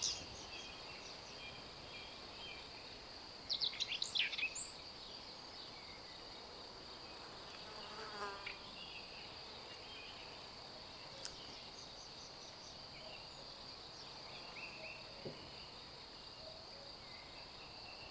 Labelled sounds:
Common Whitethroat (Curruca communis)